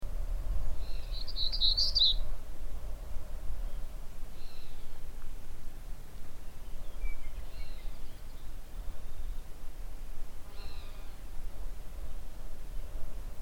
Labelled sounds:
Black-throated Grey Warbler (Setophaga nigrescens)
- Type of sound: song
- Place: Plateau S of Paradox Valley, Montrose County, Colorado, United States
- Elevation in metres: 1900
- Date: 2014-05-23 12:39